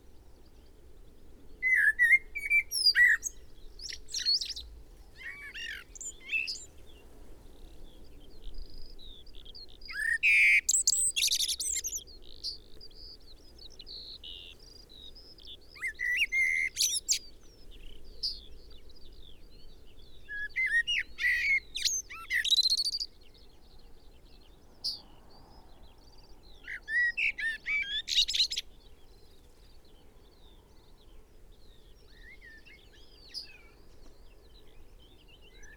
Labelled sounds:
Common Blackbird (Turdus merula)
- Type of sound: song
- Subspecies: merula
- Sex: male
- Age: adult
- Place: Ryedale District (near West Lutton), North Yorkshire, England, United Kingdom
- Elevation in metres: 100
- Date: 2022-05-21 07:10